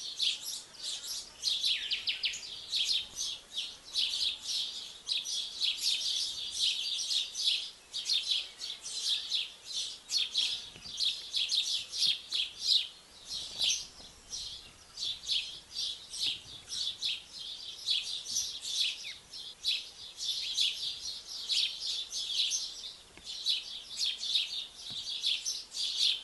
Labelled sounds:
House Sparrow (Passer domesticus)